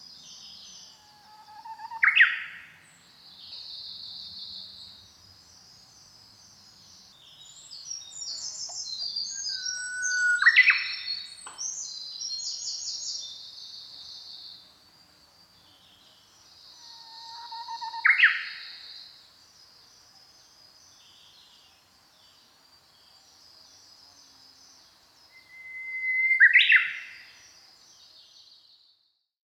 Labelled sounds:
Japanese Bush Warbler (Horornis diphone)
- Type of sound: song